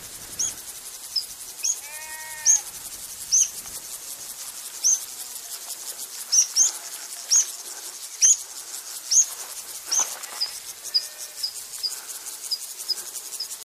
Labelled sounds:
Water Pipit (Anthus spinoletta)
- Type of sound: alarm call, flight call
- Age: adult, uncertain
- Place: Ceillac, Hautes-Alpes, Provence-Alpes-Côte d'Azur, France
- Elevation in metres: 2500
- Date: 2020-08-05 14:00